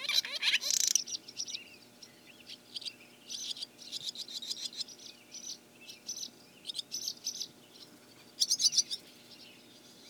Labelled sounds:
Barn Swallow (Hirundo rustica)